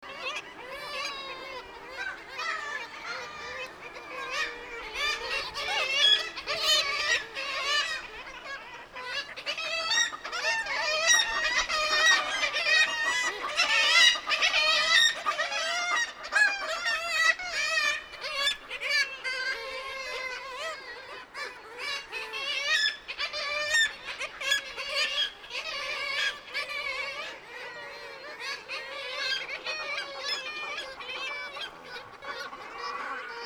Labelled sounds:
Black-legged Kittiwake (Rissa tridactyla)
- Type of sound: song
- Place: Svalbard, Norway
- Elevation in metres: 340
- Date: 2007-07-12